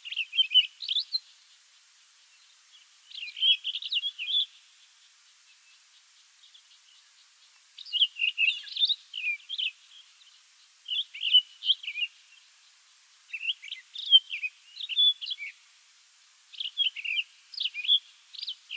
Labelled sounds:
Townsend's Solitaire (Myadestes townsendi)
- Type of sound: song